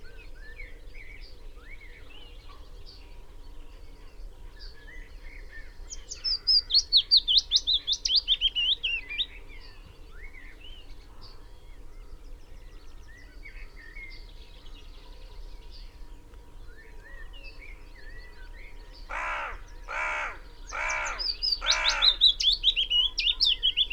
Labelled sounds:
Willow Warbler (Phylloscopus trochilus)
- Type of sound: song